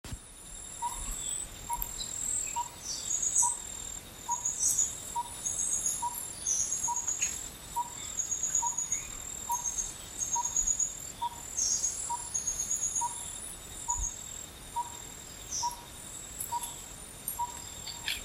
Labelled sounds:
Red-rumped Tinkerbird (Pogoniulus atroflavus)
- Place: Bakoumba, Lekoko, Haut-Ogooue, Gabon
- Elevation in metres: 650
- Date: 2021-08-22 16:22
- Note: From a secondary forest